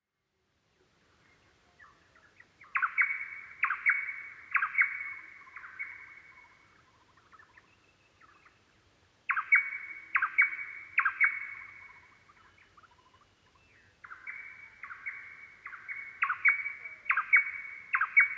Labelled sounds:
White-eared Honeyeater (Nesoptilotis leucotis)
- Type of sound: song
- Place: Mount Moffatt, Maranoa Regional, Queensland, Australia
- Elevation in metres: 650
- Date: 2018-08-22 05:30